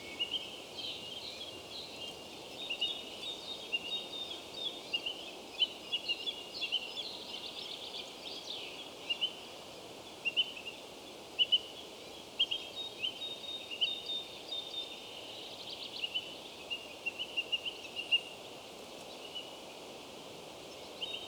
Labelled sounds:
Booted Eagle (Hieraaetus pennatus)